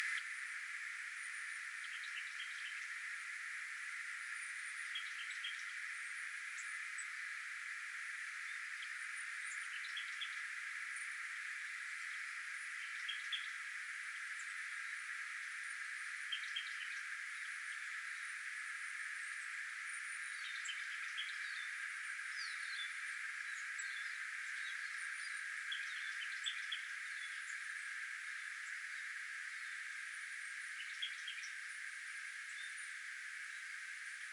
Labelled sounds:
Red Crossbill (Loxia curvirostra)
- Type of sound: song
- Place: Siebentischwald, Augsburg, Bavarian Swabia, Bavaria(katta 1), Germany
- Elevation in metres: 500
- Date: 2016-02-09 12:00
- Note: "male?" -- mixed forest -- sound was trapped